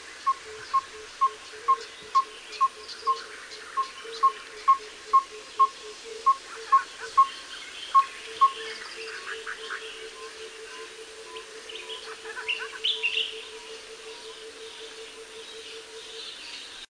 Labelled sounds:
Yellow-rumped Tinkerbird (Pogoniulus bilineatus)
- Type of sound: song